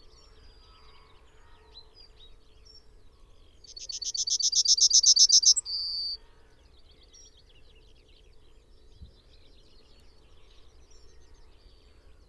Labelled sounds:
Yellowhammer (Emberiza citrinella)
- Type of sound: song